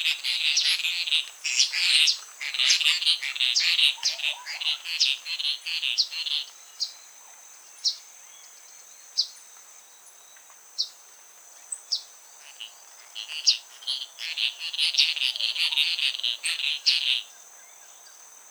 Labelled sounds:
Masked Tityra (Tityra semifasciata)
- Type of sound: song